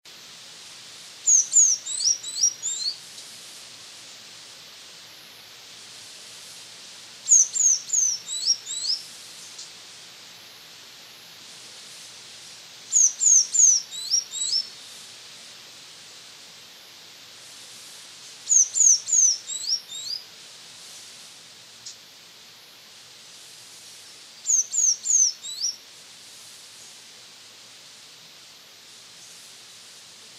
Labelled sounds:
Chestnut-headed Tanager (Thlypopsis pyrrhocoma)
- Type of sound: call, song
- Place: Rio Branco do Sul, Paraná, Brazil
- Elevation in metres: 740
- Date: 1995-02-19 16:50
- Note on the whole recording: DCB 065-6